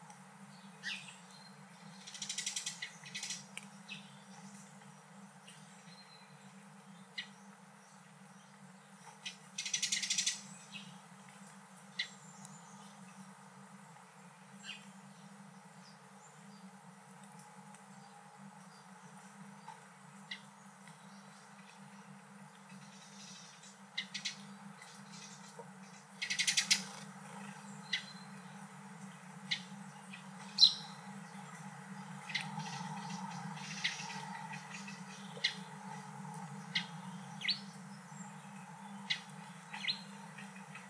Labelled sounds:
Eurasian Tree Sparrow (Passer montanus)
- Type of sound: call